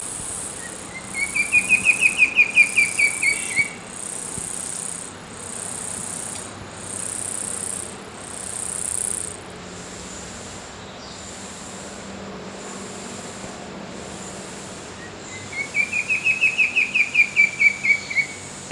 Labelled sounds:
Cocoa Woodcreeper (Xiphorhynchus susurrans)
- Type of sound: song
- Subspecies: nana
- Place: Colonia Tovar area, Aragua, Venezuela
- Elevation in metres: 1800
- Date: 1992-04-05
- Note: ID certainty 100%. (Archiv. tape 2 side A track 3 seq. A)